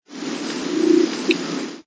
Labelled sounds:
Spectacled Tyrant (Hymenops perspicillatus)
- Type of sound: call
- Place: Saladillo, Buenos Aires, Argentina